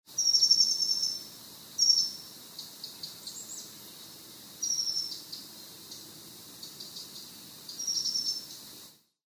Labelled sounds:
Dunnock (Prunella modularis)
- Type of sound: call
- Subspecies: modularis
- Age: adult
- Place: Warszawa, Wisła przy ul. Odkryta, Poland
- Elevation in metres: 80
- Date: 2020-10-10 10:00